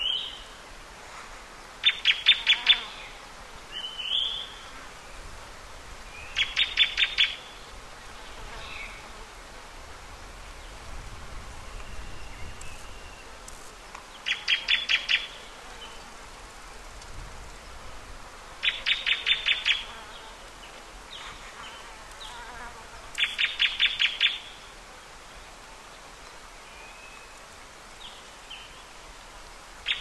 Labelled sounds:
Grey-backed Camaroptera (Camaroptera brevicaudata)
- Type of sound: song